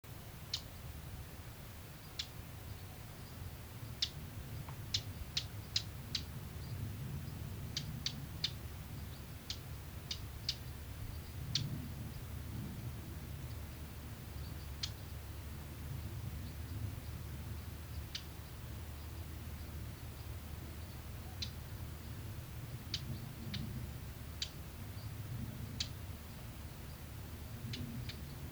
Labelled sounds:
Subalpine Warbler (Sylvia cantillans)
- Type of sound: call
- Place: Vermiosa, Figueira de Castelo Rodrigo, Guarda, Portugal
- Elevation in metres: 700
- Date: 2018-09-05 17:30